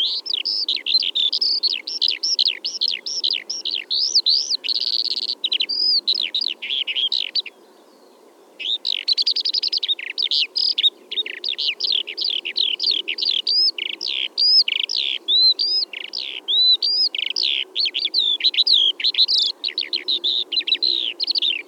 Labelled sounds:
Eurasian Skylark (Alauda arvensis)
- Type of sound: song